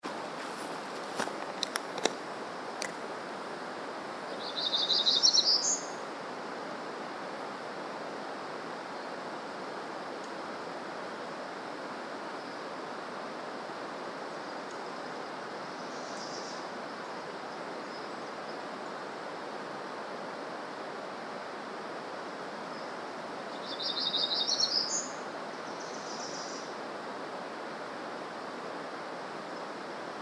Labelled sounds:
Townsend's Warbler (Setophaga townsendi)
- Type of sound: song
- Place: Quinault, Jefferson County, Washington, United States
- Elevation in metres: 170
- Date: 2018-06-06 11:00